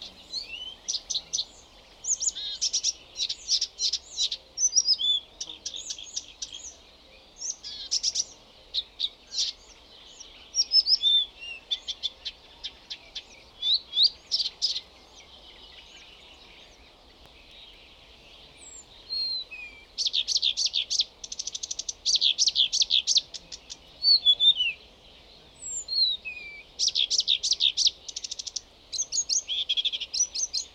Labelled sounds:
Blyth's Reed Warbler (Acrocephalus dumetorum)
- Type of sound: song